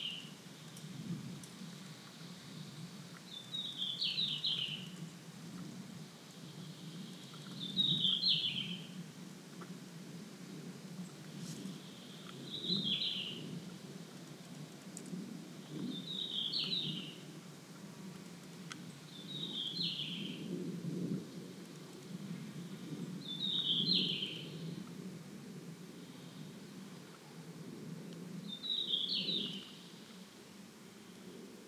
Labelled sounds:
Red-flanked Bluetail (Tarsiger cyanurus)
- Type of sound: song